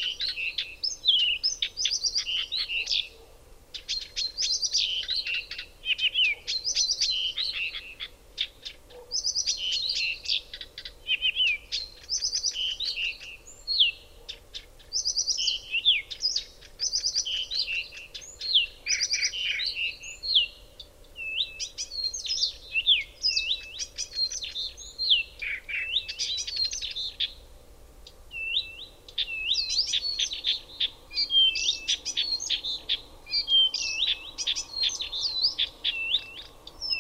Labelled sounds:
Blyth's Reed Warbler (Acrocephalus dumetorum)